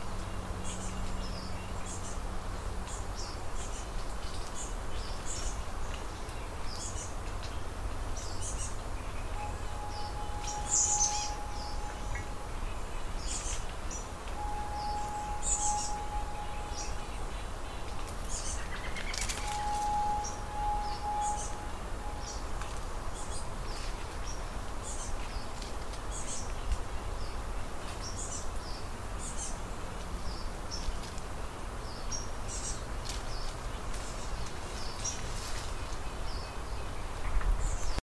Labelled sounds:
Chestnut-backed Chickadee (Poecile rufescens)
- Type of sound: call